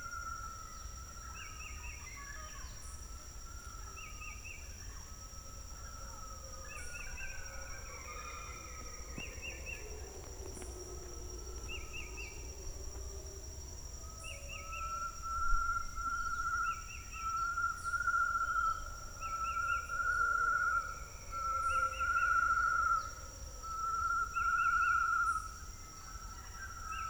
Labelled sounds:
Great Tinamou (Tinamus major)
- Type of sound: song